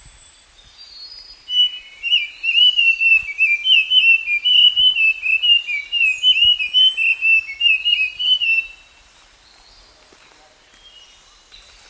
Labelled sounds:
Blue-fronted Blue Flycatcher (Cyornis hoevelli)
- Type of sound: song